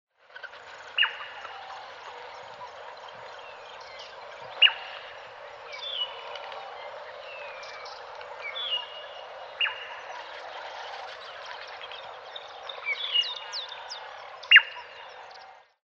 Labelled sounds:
Crimson-breasted Shrike (Laniarius atrococcineus)
- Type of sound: call
- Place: Zaagkuildrift road to Kgomo-Kgomo, Gauteng, South Africa
- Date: 2013-02-02 08:00